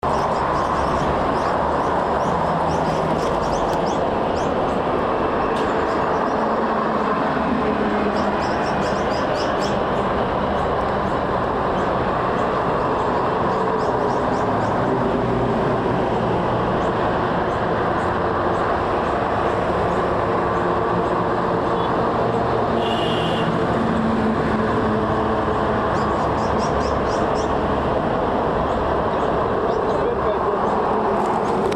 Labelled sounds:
Silver-eared Honeyeater (Lichmera alboauricularis)
- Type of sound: call
- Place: Port Moresby, Kairuku-Hiri, Central Province, Papua New Guinea
- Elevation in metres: 100
- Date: 2012-08-10 15:30
- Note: Birds foraging in mango trees in Boroko, right by the highway hence the background noise